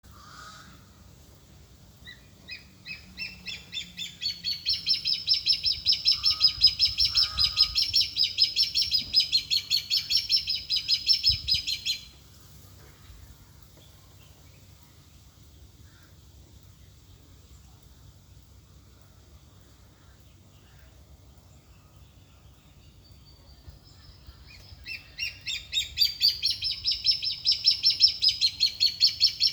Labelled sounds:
African Pied Hornbill (Lophoceros fasciatus)
- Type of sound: song
- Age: adult
- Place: Abidjan, Abidjan, District Autonome d'Abidjan, Ivory Coast
- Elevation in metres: 50
- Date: 2020-04-30 08:30